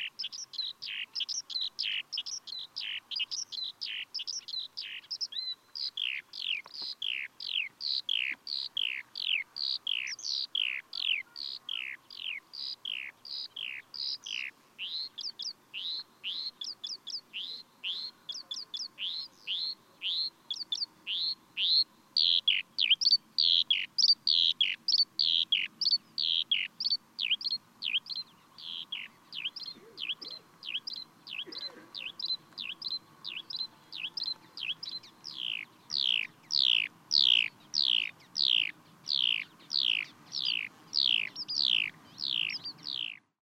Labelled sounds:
Oriental Skylark (Alauda gulgula)
- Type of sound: song